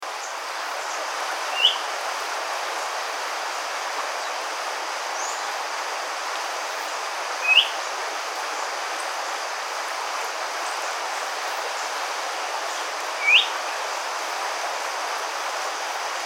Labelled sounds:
Mangrove Whistler (Pachycephala cinerea)
- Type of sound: call
- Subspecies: cinerea
- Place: Gunung Rinjani, above Senaru, Lombok, West Nusa Tenggara, Indonesia
- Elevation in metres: 250
- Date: 2012-11-15 06:42